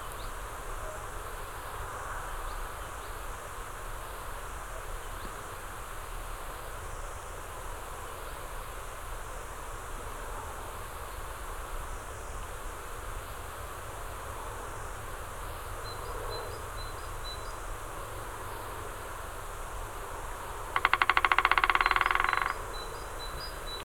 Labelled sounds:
White-backed Woodpecker (Dendrocopos leucotos)
- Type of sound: drumming